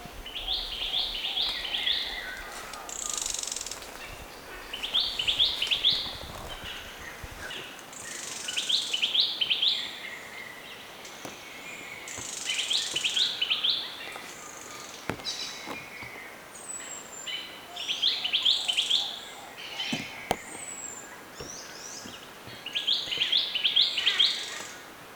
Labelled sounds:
Black-headed Apalis (Apalis melanocephala)
- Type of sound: alarm call
- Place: Vikongwa camp and general area, Ndundulu, Udzungwa Mts, Tanzania
- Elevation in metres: 1480
- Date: 2018-11-04 10:42